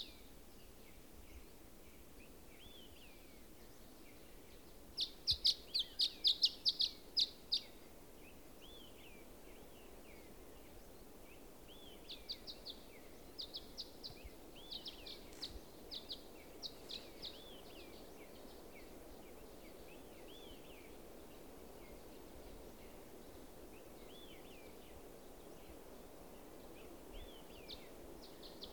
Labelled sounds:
Violet-green Swallow (Tachycineta thalassina)